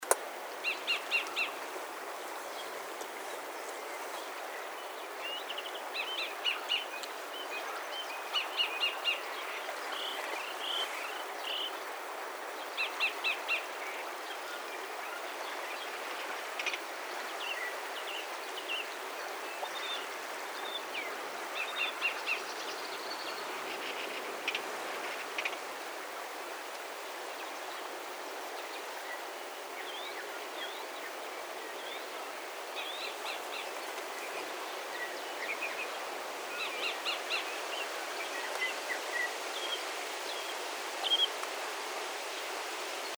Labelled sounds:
Sacred Kingfisher (Todiramphus sanctus)
- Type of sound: call, song
- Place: Akaroa, Canterbury, New Zealand
- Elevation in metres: 0
- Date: 2014-12-05 19:30
- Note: Natural vocalization from a bird (same as in XC207667) after it had just successfully caught a prey item in the water nearby, then perched on a branch coming from the bank above the bay. There are rising dull trills (at 0:15), 'kak' notes, and rattles (at 0:23) that are given by this bird and a second (mate?) as they interacted